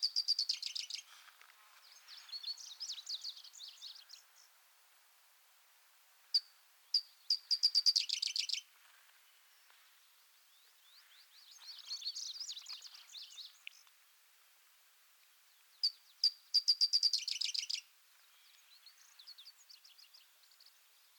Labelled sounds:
California Towhee (Melozone crissalis)
- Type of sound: song